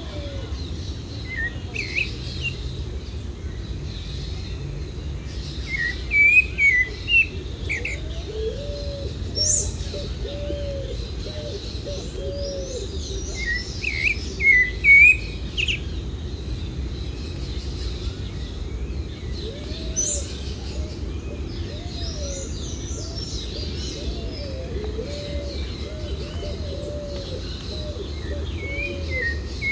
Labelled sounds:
Rufous-bellied Thrush (Turdus rufiventris)
- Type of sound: song